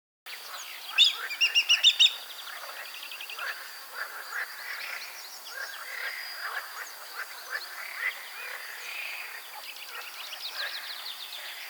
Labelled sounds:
Black Kite (Milvus migrans)
- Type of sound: begging call, call, flight call
- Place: Weiher near Finning, Landsberg, Oberbayern, Bayern, Germany
- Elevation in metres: 650
- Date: 2016-06-07 11:58
- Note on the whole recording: From the street in a distance of more than hundred meters a nest in a big spruce with 3 young non-fledged Kites. →XC320701. Same nest as last year, when only one Juvenile was to see, growing up. Recorded when the adults arrived and one of them flew up and back over the breeding tree, calling from time to time, then flew behind it